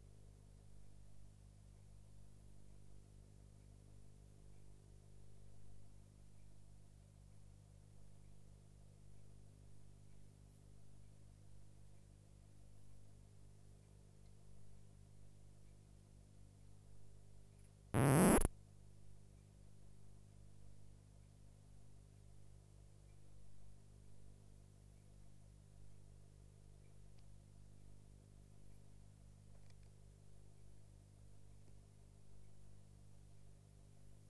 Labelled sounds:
Poecilimon lodosi
- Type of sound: calling song